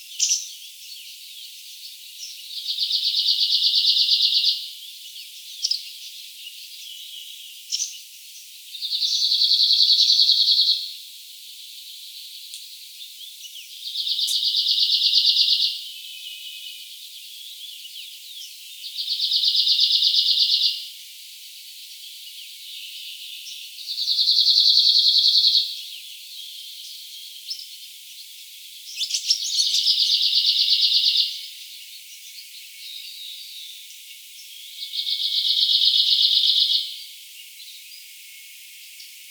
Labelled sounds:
Arctic Warbler (Phylloscopus borealis)
- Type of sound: song